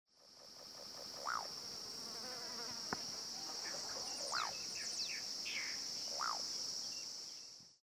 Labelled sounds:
Croaking Ground Dove (Columbina cruziana)
- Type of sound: song
- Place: Alamala, Catamayo, Loja, Ecuador
- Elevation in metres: 1700
- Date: 2018-07-07 07:00